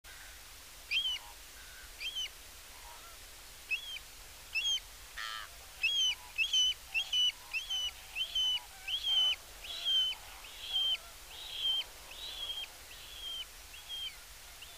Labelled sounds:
Slender-billed Gull (Chroicocephalus genei)
- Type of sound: begging call, call
- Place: salinas de bonanza, sanlúcar de barrameda, cádiz, andalucía, Spain
- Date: 2016-08-07